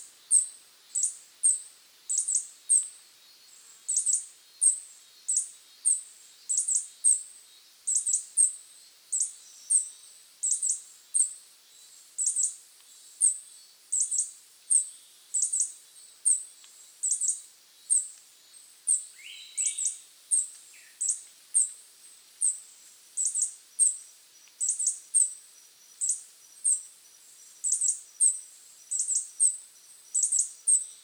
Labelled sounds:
Great-billed Hermit (Phaethornis malaris)